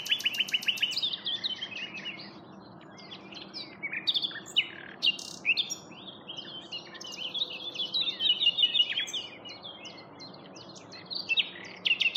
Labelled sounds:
Common Nightingale (Luscinia megarhynchos)
- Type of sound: song